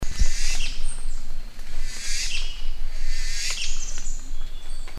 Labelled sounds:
Cerulean Cuckooshrike (Coracina temminckii)
- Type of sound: call
- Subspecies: rileyi
- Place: Sulawesi, Lore Lindu, Danau Tambing, Indonesia
- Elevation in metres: 1700
- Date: 2011-08-09 10:05